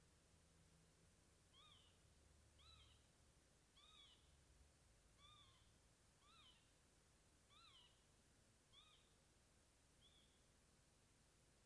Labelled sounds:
Northern Lapwing (Vanellus vanellus)
- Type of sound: call
- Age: adult
- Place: Kinloch, Isle of Rum, Scotland, United Kingdom
- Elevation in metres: 10
- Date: 2021-03-19 22:47